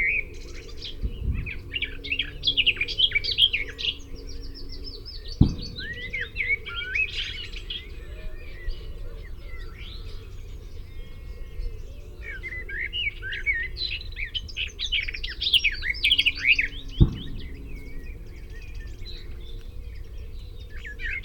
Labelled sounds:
Garden Warbler (Sylvia borin)
- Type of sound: song